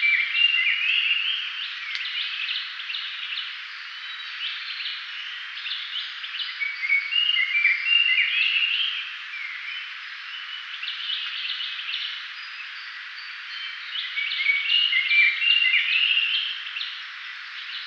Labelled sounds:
Dapple-throat (Arcanator orostruthus)
- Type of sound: song